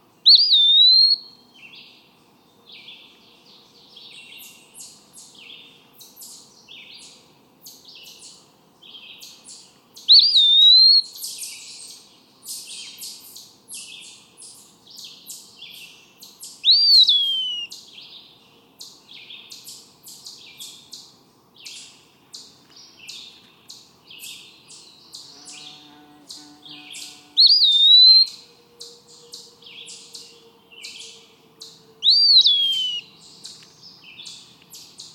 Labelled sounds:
Eastern Wood Pewee (Contopus virens)
- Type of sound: song